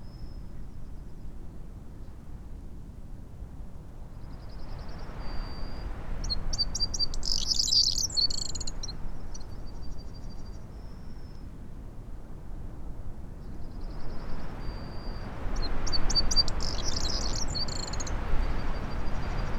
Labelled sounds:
Corn Bunting (Emberiza calandra)